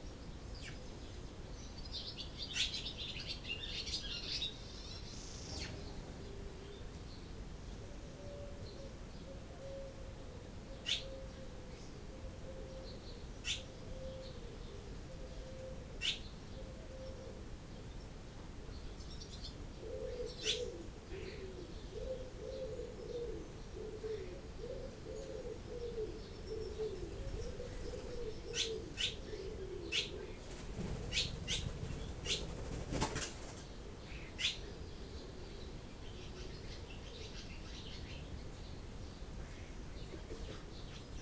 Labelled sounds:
Barn Swallow (Hirundo rustica)
- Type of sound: call